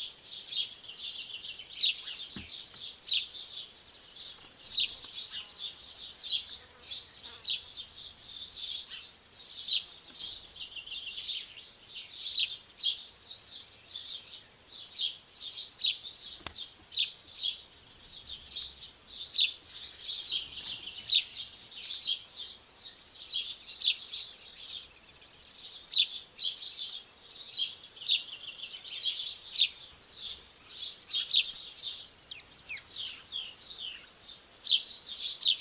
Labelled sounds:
House Sparrow (Passer domesticus)